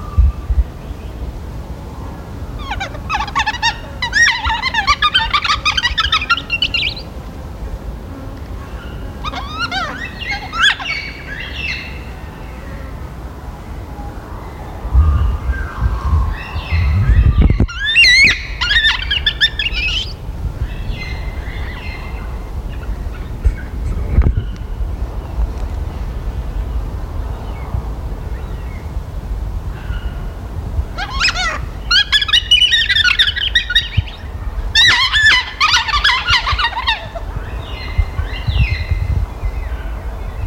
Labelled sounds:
Carnaby's Black Cockatoo (Zanda latirostris)
- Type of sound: call